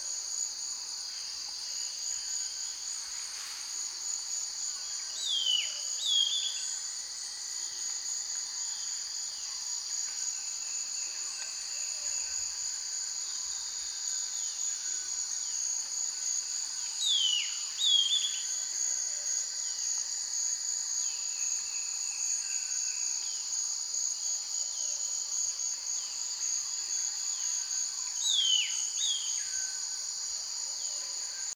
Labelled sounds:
Ringed Antpipit (Corythopis torquatus)
- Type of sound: song